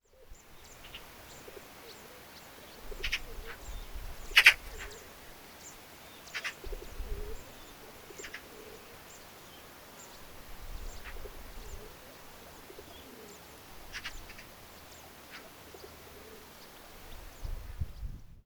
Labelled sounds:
Eurasian Magpie (Pica pica)
- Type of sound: call, flight call
- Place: Marjal dels Moros (Sagunt), Valencia, Comunidad Valenciana, Spain
- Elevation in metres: 0
- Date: 2020-06-11 09:03